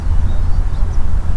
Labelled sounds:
Grey Wagtail (Motacilla cinerea)
- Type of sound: flight call
- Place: Zweefvliegveld Malden (near Malden), Heumen, Gelderland, Netherlands
- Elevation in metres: 30
- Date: 2021-10-09 10:30